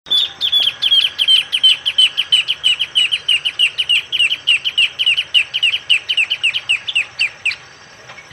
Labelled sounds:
Greater Thornbird (Phacellodomus ruber)
- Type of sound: song
- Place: Piscicultura - Goiânia, Goiânia, Goiás, Brazil
- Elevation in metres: 700
- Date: 2018-05-11 05:02